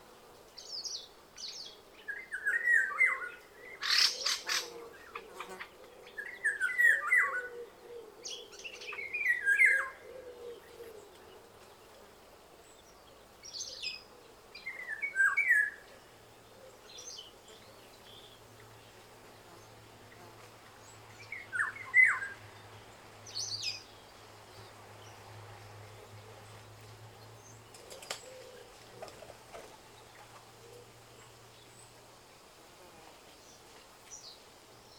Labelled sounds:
Eurasian Golden Oriole (Oriolus oriolus)